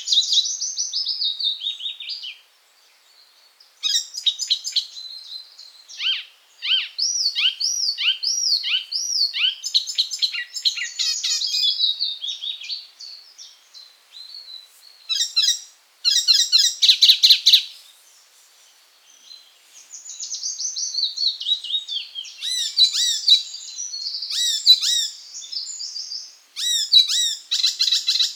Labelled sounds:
Icterine Warbler (Hippolais icterina)